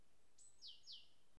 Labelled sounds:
Great Tit (Parus major)
- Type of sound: song
- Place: Verrone, Biella, Piedmont, Italy
- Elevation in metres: 260
- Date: 2014-05-20 10:00